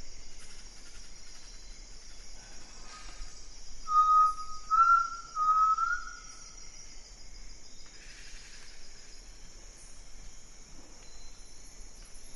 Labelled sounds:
Undulated Tinamou (Crypturellus undulatus)
- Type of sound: song